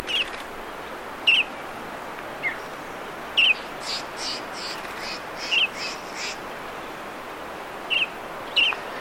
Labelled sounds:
White-edged Oriole (Icterus graceannae)
- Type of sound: call
- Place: Refugio de Vida Silvestre, Laquipampa, Peru
- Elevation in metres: 950
- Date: 2014-05-13 10:30
- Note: same bird as XC180794